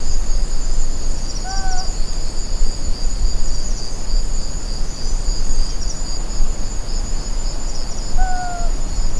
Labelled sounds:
Torotoroka Scops Owl (Otus madagascariensis)
- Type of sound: call
- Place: Montagne des Français, Madagascar
- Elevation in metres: 320
- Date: 2021-08-13 06:50
- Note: Poorly known call. Quiet and easily missed